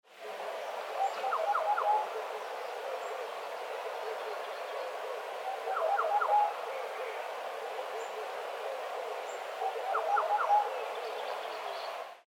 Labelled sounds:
Tropical Boubou (Laniarius major)
- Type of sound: song
- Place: Mgahinga National Park, Kisoro, Uganda
- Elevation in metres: 2400
- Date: 2015-02-24 07:22